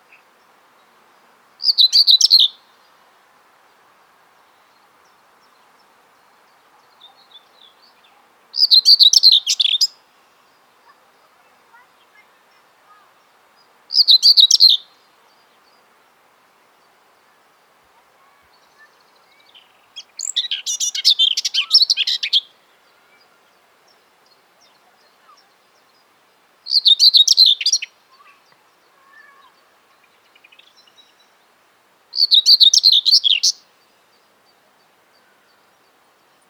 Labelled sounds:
Common Whitethroat (Curruca communis)
- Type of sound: song